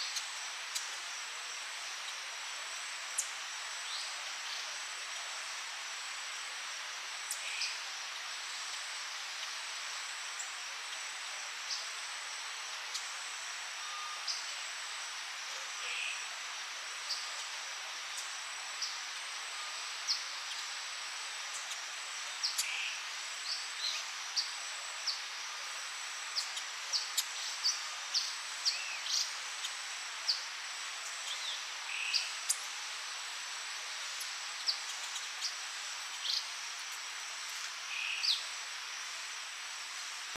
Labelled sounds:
Golden-hooded Tanager (Stilpnia larvata)
- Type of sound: call